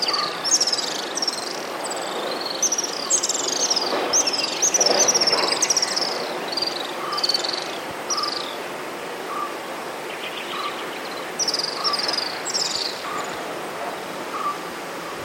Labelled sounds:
Little Swift (Apus affinis)
- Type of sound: song
- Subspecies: singalensis
- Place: Valvan Dam, Lonavala, India
- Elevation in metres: 600
- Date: 2011-04-07 18:45